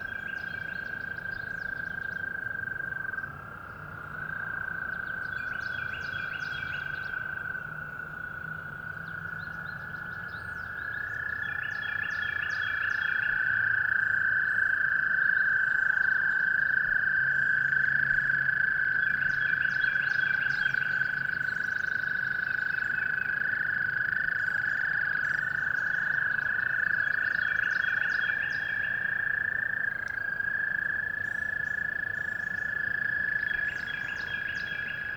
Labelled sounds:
American Toad (Anaxyrus americanus)
- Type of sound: advertisement call